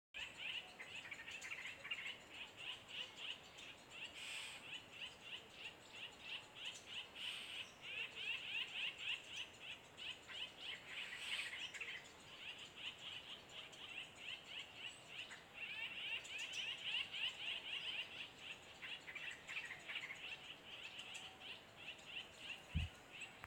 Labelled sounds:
Grey-olive Greenbul (Phyllastrephus cerviniventris)
- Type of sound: song
- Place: kwakilusu, oloitoktok, Kenya
- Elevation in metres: 1400
- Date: 2020-06-06 10:12